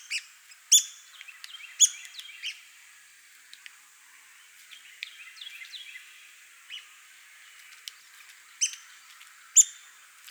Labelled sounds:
Red-cockaded Woodpecker (Leuconotopicus borealis)